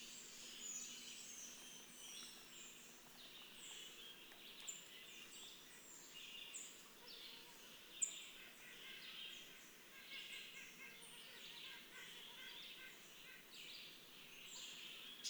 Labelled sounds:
Cerulean Warbler (Setophaga cerulea)
- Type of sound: song